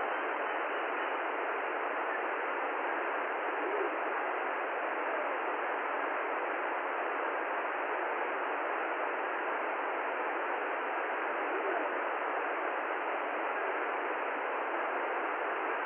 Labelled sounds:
African Wood Owl (Strix woodfordii)
- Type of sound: call